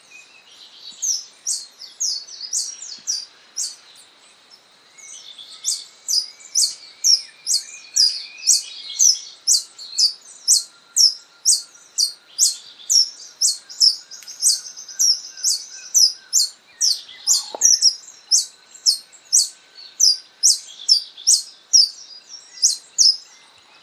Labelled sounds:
Scale-throated Hermit (Phaethornis eurynome)
- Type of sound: song